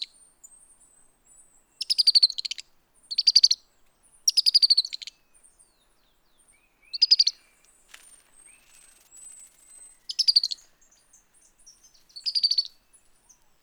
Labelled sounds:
Marcapata Spinetail (Cranioleuca marcapatae)
- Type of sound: song